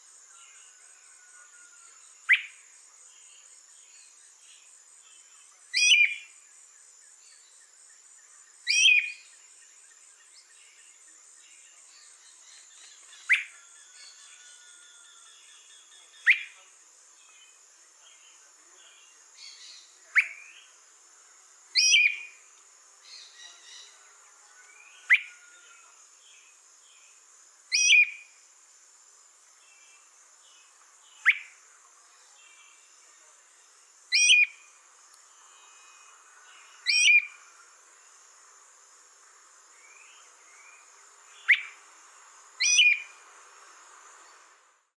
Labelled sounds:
Black-billed Thrush (Turdus ignobilis)
- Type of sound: call